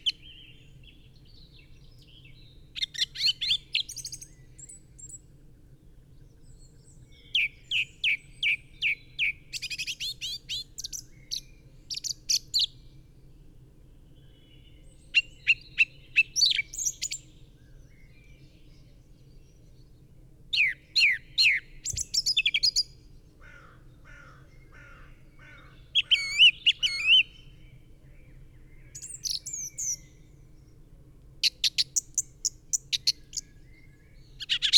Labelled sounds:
Song Thrush (Turdus philomelos)
- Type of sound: song